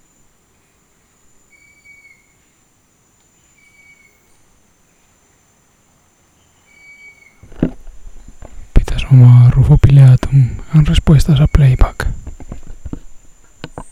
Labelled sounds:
Rufous-crowned Antpitta (Pittasoma rufopileatum)
- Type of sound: song